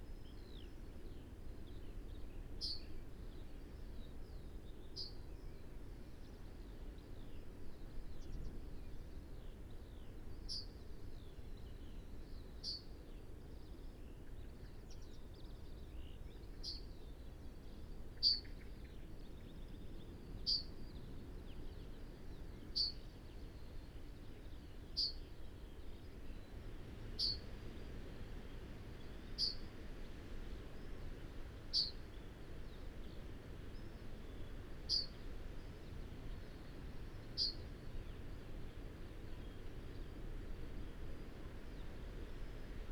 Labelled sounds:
Yellowhammer (Emberiza citrinella)
- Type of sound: call
- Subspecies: citrinella
- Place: Ryedale District (near West Lutton), North Yorkshire, England, United Kingdom
- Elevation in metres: 90
- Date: 2022-03-11 07:26